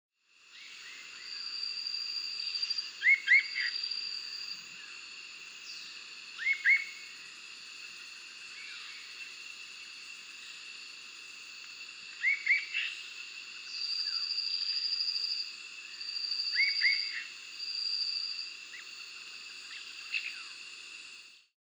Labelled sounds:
Guianan Warbling Antbird (Hypocnemis cantator)